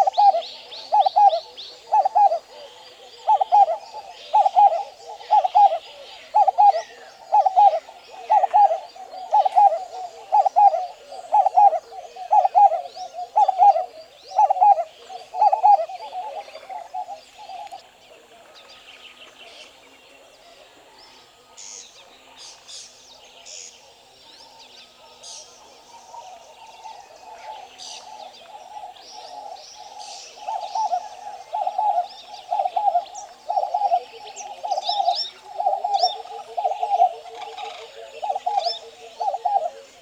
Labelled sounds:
Vinaceous Dove (Streptopelia vinacea)
- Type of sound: song